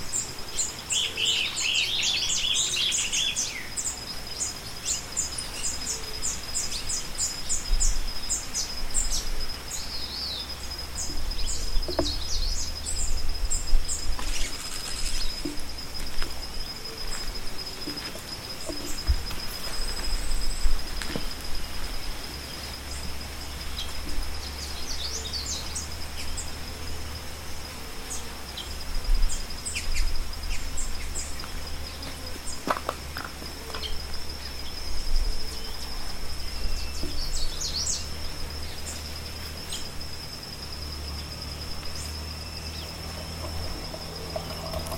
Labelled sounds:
Chestnut-capped Warbler (Basileuterus delattrii)
- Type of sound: song